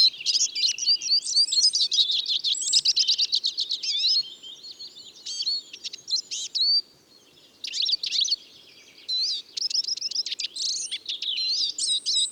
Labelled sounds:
Eurasian Siskin (Spinus spinus)
- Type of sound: song